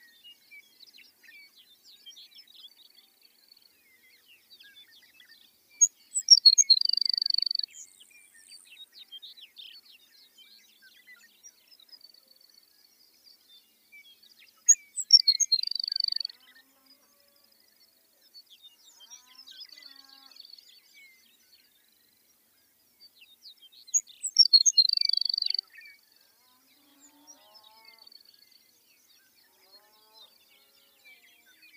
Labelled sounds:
Baird's Sparrow (Centronyx bairdii)
- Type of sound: song